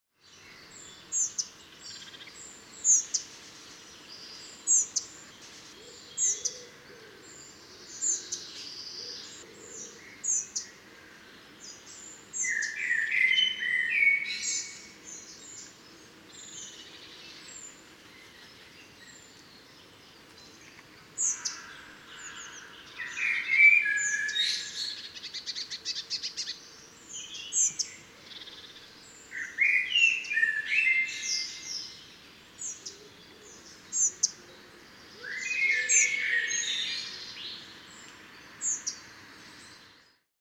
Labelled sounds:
Spotted Flycatcher (Muscicapa striata)
- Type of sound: call
- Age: adult
- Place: Haacht, Vlaams-Brabant, Vlaanderen, Belgium
- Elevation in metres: 10
- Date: 2020-06-21 08:00